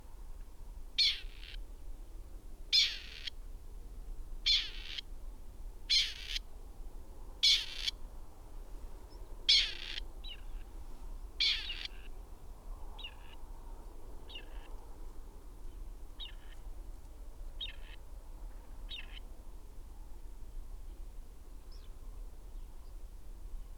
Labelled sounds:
Grey Partridge (Perdix perdix)
- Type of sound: call, flight call
- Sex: male
- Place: Ryedale District (near Helperthorpe), North Yorkshire, England, United Kingdom
- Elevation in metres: 80
- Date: 2012-02-04 06:53
- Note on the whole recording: Grey partridge ... unfiltered ... parabolic reflector